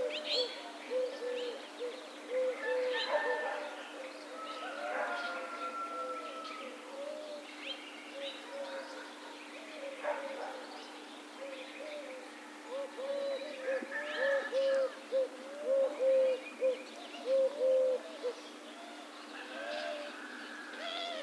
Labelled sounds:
Eurasian Collared Dove (Streptopelia decaocto)